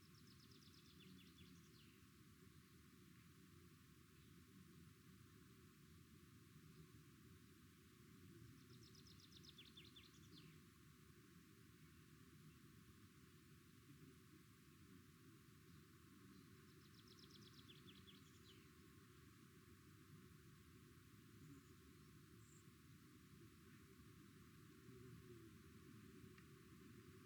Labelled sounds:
Common Chaffinch (Fringilla coelebs)